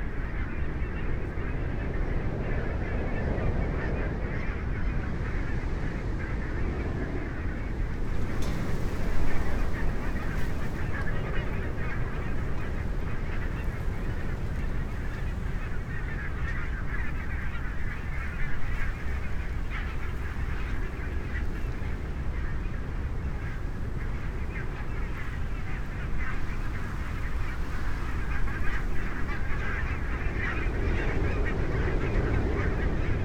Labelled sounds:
Barnacle Goose (Branta leucopsis)